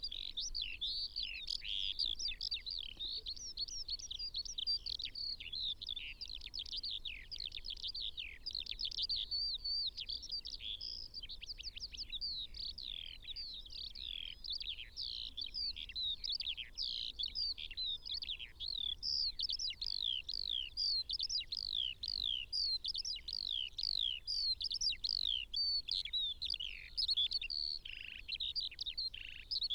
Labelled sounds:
Eurasian Skylark (Alauda arvensis)
- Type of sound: song
- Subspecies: arvensis
- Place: Ryedale District (near West Lutton), North Yorkshire, England, United Kingdom
- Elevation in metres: 110
- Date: 2023-06-27 06:56